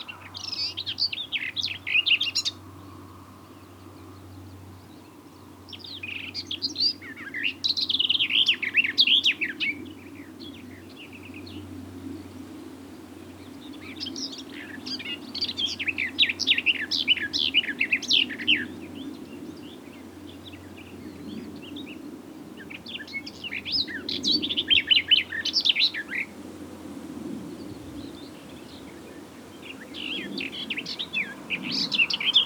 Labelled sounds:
Garden Warbler (Sylvia borin)
- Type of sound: song